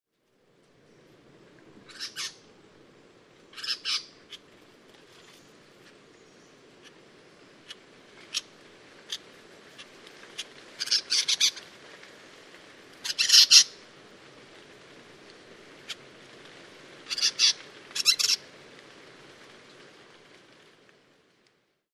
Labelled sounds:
Rarotonga Monarch (Pomarea dimidiata)
- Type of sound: call
- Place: Tengatangi, Atiu, Cook Islands, New Zealand
- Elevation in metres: 20
- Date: 2012-07-30 14:14